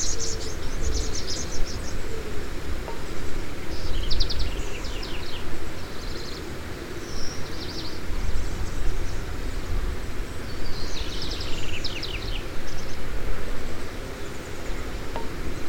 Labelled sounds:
Greater Yellow Finch (Sicalis auriventris)
- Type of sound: song